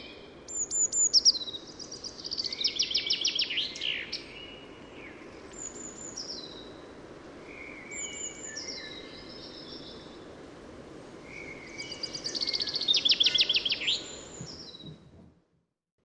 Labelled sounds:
Common Chaffinch (Fringilla coelebs)
- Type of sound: song